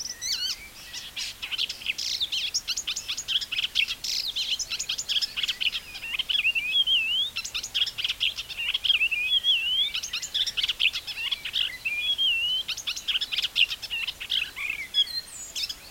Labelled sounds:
Icterine Warbler (Hippolais icterina)
- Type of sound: song